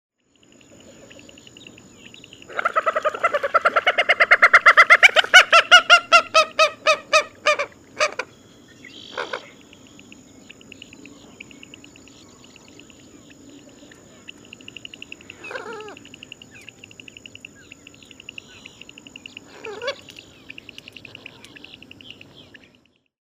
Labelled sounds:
Common Gallinule (Gallinula galeata)
- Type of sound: call, flight call
- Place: Viera Wetlands, Florida, United States
- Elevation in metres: 10
- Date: 2014-04-07 08:55
- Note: it flew ten meters into marsh Anhinga babies are persistently calling at nest